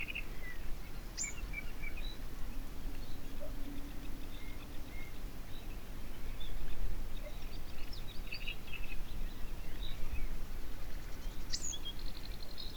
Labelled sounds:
Western Yellow Wagtail (Motacilla flava)
- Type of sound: alarm call
- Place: Uckermark (near Schwedt/Oder), Brandenburg, Germany
- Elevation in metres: 0
- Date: 2017-05-06 18:00